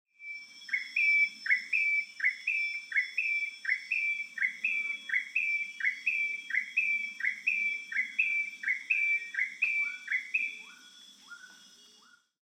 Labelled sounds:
Rufous-tailed Tailorbird (Orthotomus sericeus)
- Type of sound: song
- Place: Yong trail. Taman Negara, Pahang, Malaysia
- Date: 2014-06-02 11:00